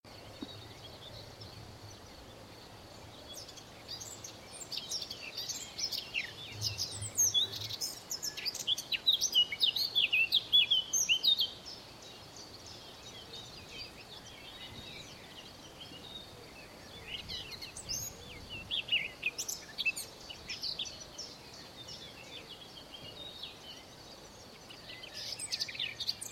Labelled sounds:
Eurasian Blackcap (Sylvia atricapilla)
- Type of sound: song
- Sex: male
- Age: adult
- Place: Saint-Sauvant, Vienne, Nouvelle-Aquitaine, France
- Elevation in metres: 150
- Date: 2020-05-22 11:30
- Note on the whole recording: Same place and very likely same bird as XC607457, XC607459 and XC607460